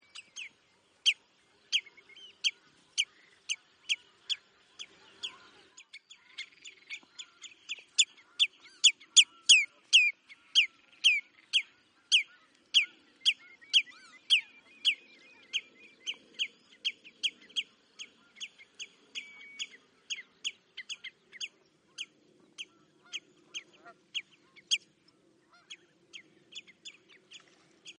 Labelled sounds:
Common Redshank (Tringa totanus)
- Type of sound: alarm call
- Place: Noordwaard Polder (near Werkendam), Land van Altena, Noord-Brabant, Netherlands
- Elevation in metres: 0
- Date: 2019-06-01 21:30